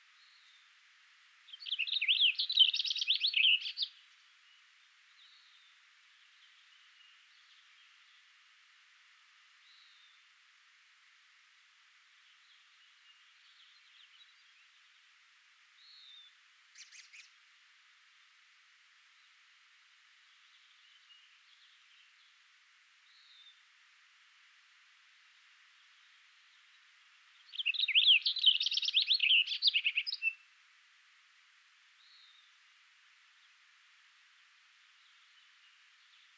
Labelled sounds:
Cassin's Finch (Haemorhous cassinii)
- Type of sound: song